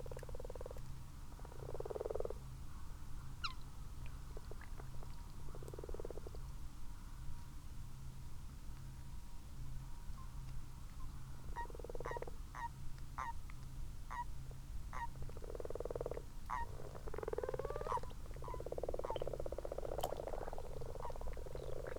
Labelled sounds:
Common Frog (Rana temporaria)
- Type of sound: advertisement call